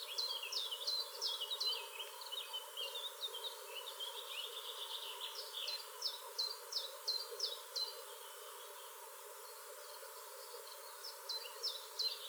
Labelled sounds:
Common Chiffchaff (Phylloscopus collybita)
- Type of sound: song